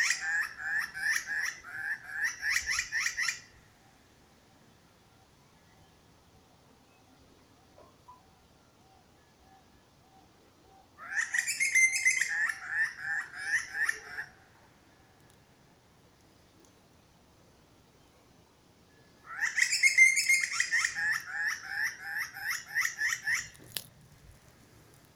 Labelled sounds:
Grey Butcherbird (Cracticus torquatus)